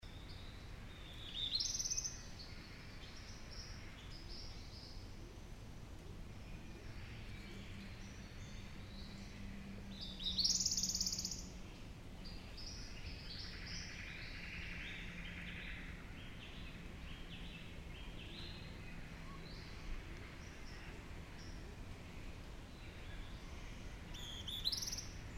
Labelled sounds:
Brown Gerygone (Gerygone mouki)
- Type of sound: song
- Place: Wongabel, Tablelands Regional, Queensland, Australia
- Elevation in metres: 800
- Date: 2010-10-06 10:00